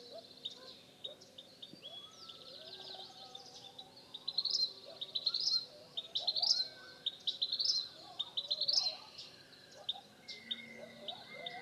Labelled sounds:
Vermilion Flycatcher (Pyrocephalus obscurus)
- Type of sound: dawn song